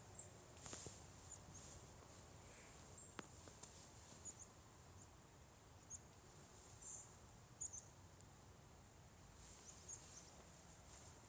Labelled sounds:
Meadow Pipit (Anthus pratensis)
- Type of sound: call, flight call
- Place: Gmina Kęty (near Kęty), Powiat oświęcimski, Małopolskie, Poland
- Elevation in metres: 280
- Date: 2022-10-21 11:59
- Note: flying above urban area